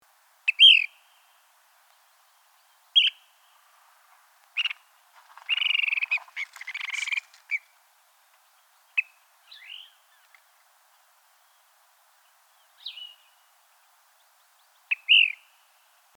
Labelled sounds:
Ash-throated Flycatcher (Myiarchus cinerascens)
- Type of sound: call, song
- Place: Guadalupe Mountains National Park, Culberson Co., Texas, United States
- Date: 2009-05-15 11:00